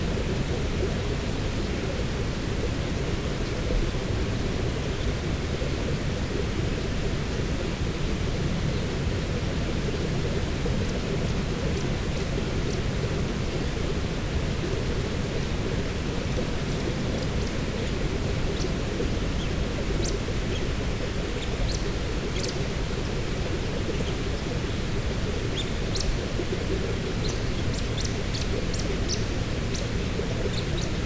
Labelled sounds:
Eurasian Woodcock (Scolopax rusticola)
- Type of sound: call, flight call, nocturnal flight call
- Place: Gemeinde Röns (near Röns), Feldkirch District, Vorarlberg, Austria
- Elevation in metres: 650
- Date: 2024-03-11 19:00
- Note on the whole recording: This is a longer version of XC880915. From a longer recording at this evening. I put the recorder on the ground and I observed from a distance. First I saw and heard a Woodcock in songflight at dusk (XC880913). When it was already dark, 2 minutes after the evening songs of Thrushes stopped, and 12 minutes after the roding Woodcock, I could hear these calls. You can hear two individuals I guess, flying over the recorder, above the boggy meadow within woodland (spruce-fir-forest), near a brooklet. Probably they turned and came back. Maybe landed? When listening to the recording carefully I realized that there is a sound, probably not vocal (1:26), soon after the last calls of the Woodcocks. What could this be?